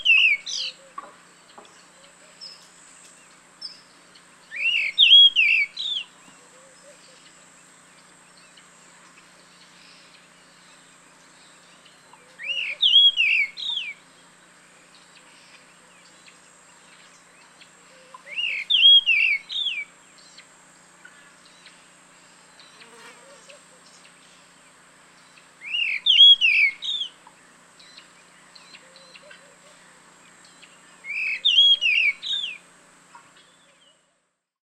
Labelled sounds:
Kurrichane Thrush (Turdus libonyana)
- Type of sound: song